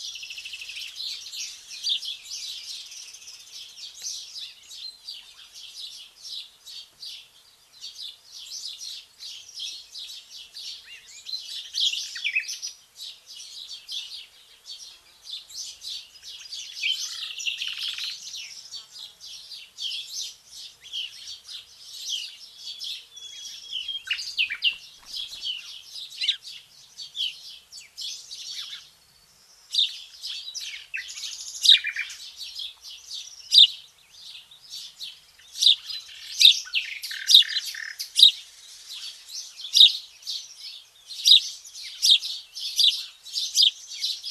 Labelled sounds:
House Sparrow (Passer domesticus)